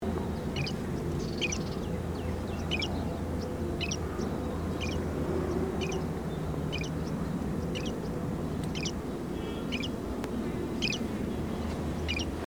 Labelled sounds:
Great Grey Shrike (Lanius excubitor)
- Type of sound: song
- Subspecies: aucheri
- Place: Al Batinah North Governorate, Oman
- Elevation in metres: 10
- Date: 2018-11-10 08:00